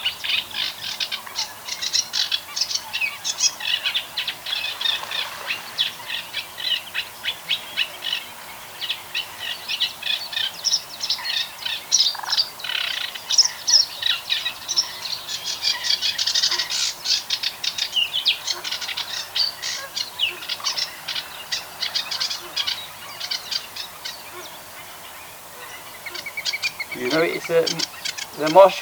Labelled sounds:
Moustached Warbler (Acrocephalus melanopogon)
- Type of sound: song